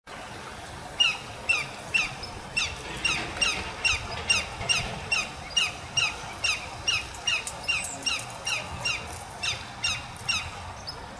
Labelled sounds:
Greater Yellowlegs (Tringa melanoleuca)
- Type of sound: call
- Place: La Concepcion, Cajicá, Cundinamarca, Colombia
- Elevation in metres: 2500
- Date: 2020-09-16 14:00